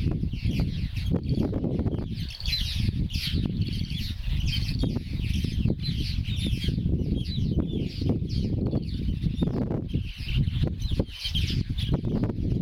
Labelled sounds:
South African Cliff Swallow (Petrochelidon spilodera)
- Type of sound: call